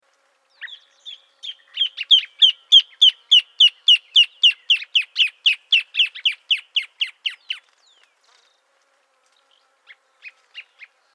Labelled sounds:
Chestnut-backed Thornbird (Phacellodomus dorsalis)
- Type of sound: song
- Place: Lucma, Cajamarca, Peru
- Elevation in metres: 2400
- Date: 2010-01-14 07:00
- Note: from a pair of birds